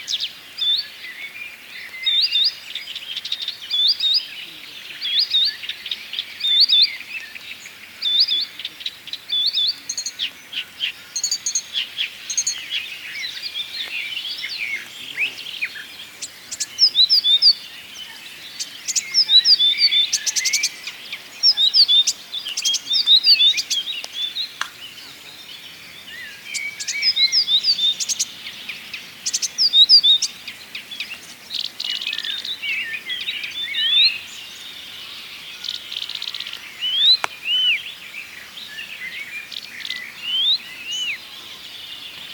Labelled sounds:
Blyth's Reed Warbler (Acrocephalus dumetorum)
- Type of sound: song